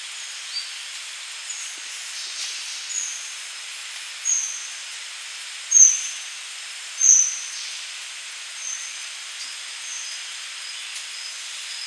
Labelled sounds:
Oriental Dwarf Kingfisher (Ceyx erithaca)
- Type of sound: call
- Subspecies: macrocarus
- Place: Sungai Congkak, Selangor, Malaysia
- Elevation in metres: 150
- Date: 2023-06-17 18:30